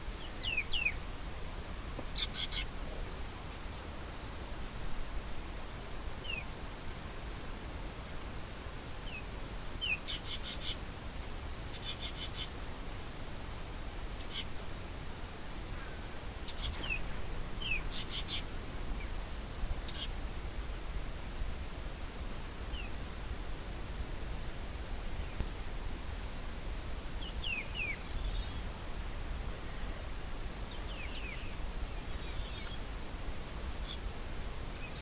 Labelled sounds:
Grey Tit (Melaniparus afer)
- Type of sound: call
- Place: Molteno, Stormberg District, Eastern Cape, South Africa
- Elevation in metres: 1500
- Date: 2017-04-28 09:00